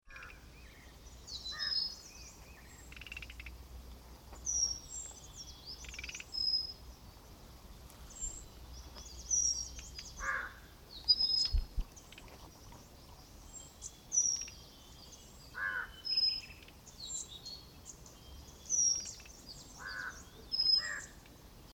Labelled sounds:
Golden Bush Robin (Tarsiger chrysaeus)
- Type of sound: call
- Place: Pemayangtse Monastery, West Sikkim, Sikkim, India
- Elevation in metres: 2100
- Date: 2016-04-08 06:30